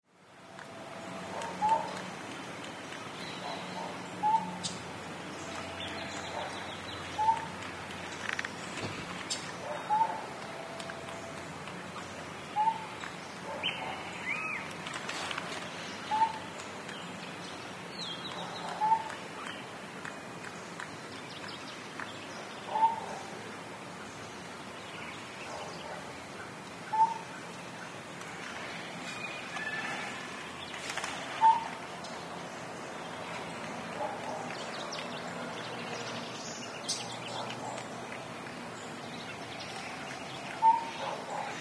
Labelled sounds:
Blue-throated Motmot (Aspatha gularis)
- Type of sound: call
- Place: Las Cumbres, Guatemala
- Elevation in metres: 1700
- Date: 2011-02-15 06:00
- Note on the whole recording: Pine-oak woodland. Residential. Bird not seen. UK warble at end